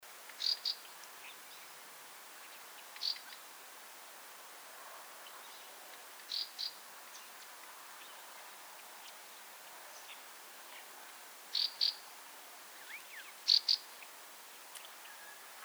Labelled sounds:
Graceful Prinia (Prinia gracilis)
- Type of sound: call
- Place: Al Soudah Creek, السودة, Abha, Aseer Province, Saudi Arabia
- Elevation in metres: 2500
- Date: 2021-12-03 08:16